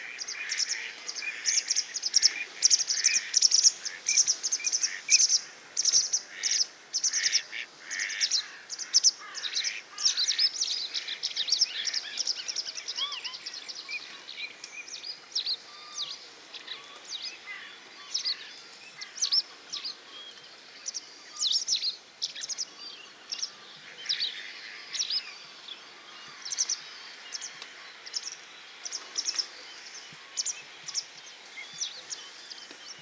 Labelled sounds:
White Wagtail (Motacilla alba)
- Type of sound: call, flight call
- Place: Saulgé, Vienne, Aquitaine-Limousin-Poitou-Charentes, France
- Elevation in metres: 130
- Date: 2021-01-17 09:00